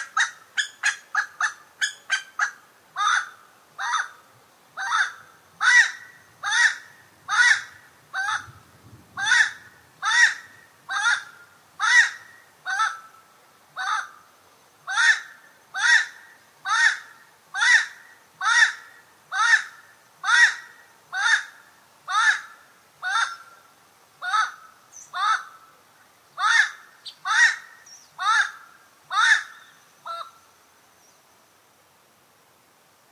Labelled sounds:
Slaty-breasted Wood Rail (Aramides saracura)
- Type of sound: song